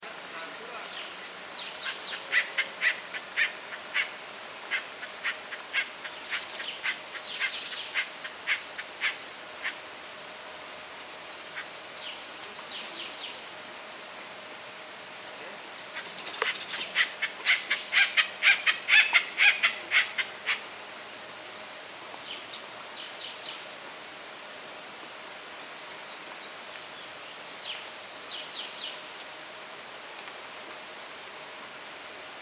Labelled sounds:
Acorn Woodpecker (Melanerpes formicivorus)
- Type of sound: call
- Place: Tacámbaro, Michoacán, Mexico
- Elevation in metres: 1500
- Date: 2012-08-23 10:27